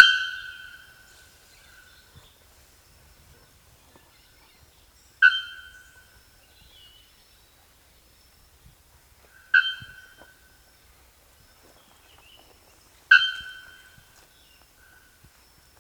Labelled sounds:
Bare-throated Bellbird (Procnias nudicollis)
- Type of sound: song